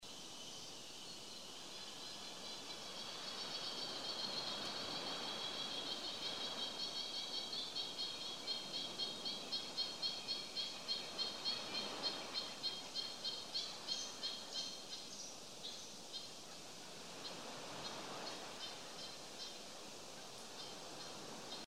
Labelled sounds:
New Zealand Bellbird (Anthornis melanura)
- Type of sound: alarm call
- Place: Ulva Island, New Zealand
- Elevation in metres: 50
- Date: 2018-07-03 14:00
- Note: Extracted from soundscape (unattended recorder). High-pass filter applied